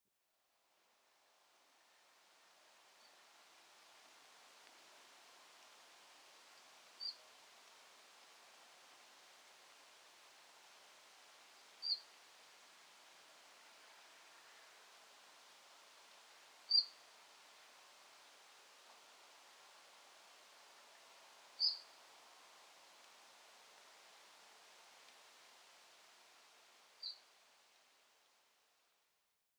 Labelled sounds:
Eurasian Coot (Fulica atra)
- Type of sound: flight call, nocturnal flight call
- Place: Arnhem, Arnhem, Gelderland, Netherlands
- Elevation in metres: 10
- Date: 2018-09-03 00:53
- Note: probably same birds as seven minutes later flew by.. XC432890